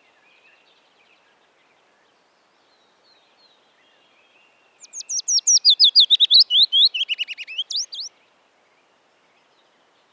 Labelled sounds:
Willow Warbler (Phylloscopus trochilus)
- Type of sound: song